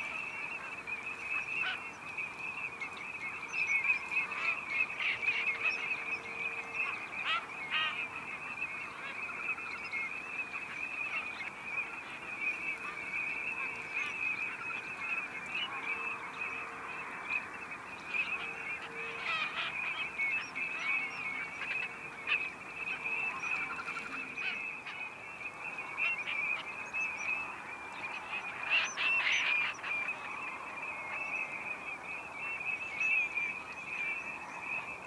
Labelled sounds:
Eurasian Teal (Anas crecca)
- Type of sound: call